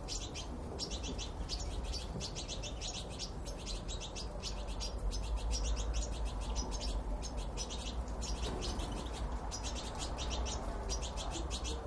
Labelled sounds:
European Goldfinch (Carduelis carduelis)